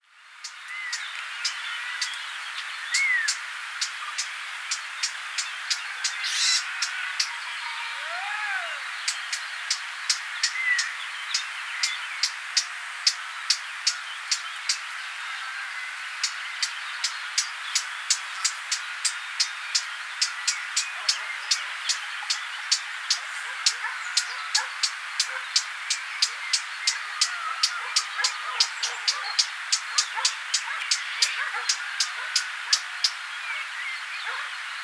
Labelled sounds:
Eurasian Blackcap (Sylvia atricapilla)
- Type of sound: alarm call
- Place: Ioannina (near Chionades), Epirus, Decentralized Administration of Epirus and Western Macedonia, Greece
- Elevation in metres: 1100
- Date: 2016-06-08 09:53